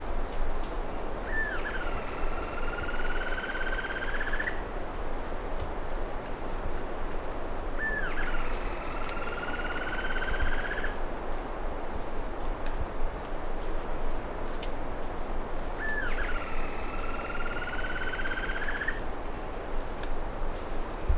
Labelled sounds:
Kofiau Paradise Kingfisher (Tanysiptera ellioti)
- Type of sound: song
- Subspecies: ellioti
- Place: Kofiau, Indonesia
- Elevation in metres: 40
- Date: 2017-03-15